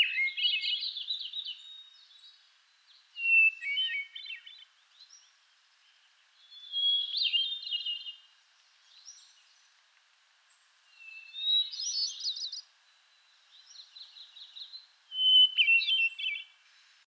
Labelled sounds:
Hermit Thrush (Catharus guttatus)
- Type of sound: song